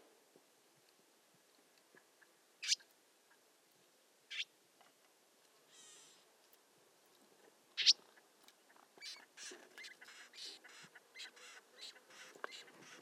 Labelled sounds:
Black-capped Gnatcatcher (Polioptila nigriceps)
- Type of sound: call